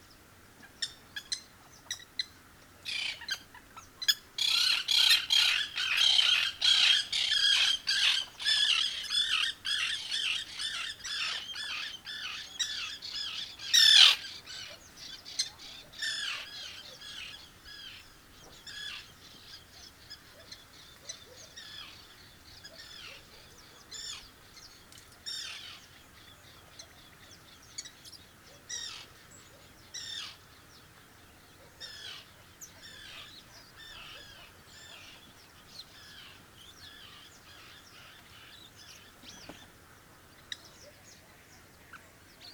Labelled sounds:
Common Tern (Sterna hirundo)